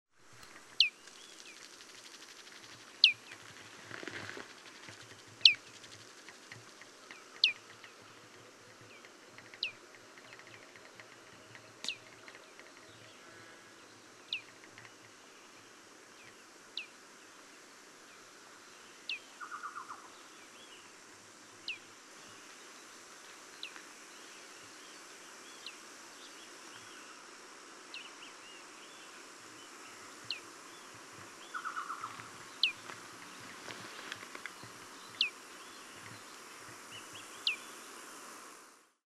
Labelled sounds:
Fire-eyed Diucon (Pyrope pyrope)
- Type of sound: song
- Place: Termas de Chillan, VIII Región, Chile
- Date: 2018-12-02 10:00